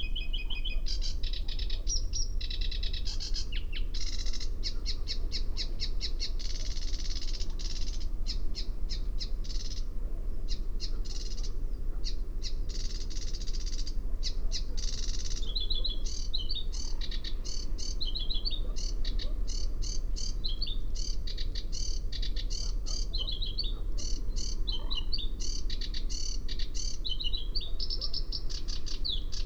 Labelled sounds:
Sedge Warbler (Acrocephalus schoenobaenus)
- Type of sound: song